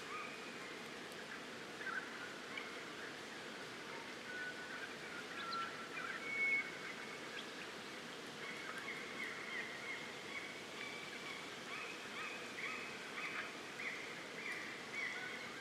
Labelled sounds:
Noisy Friarbird (Philemon corniculatus)